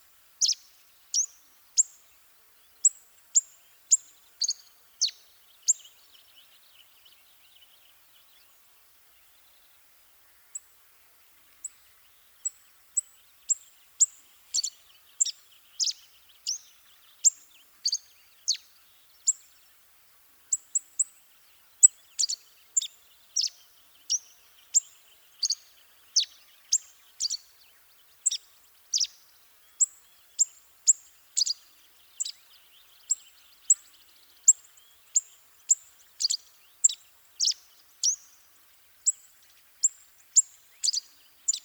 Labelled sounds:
Botteri's Sparrow (Peucaea botterii)
- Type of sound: song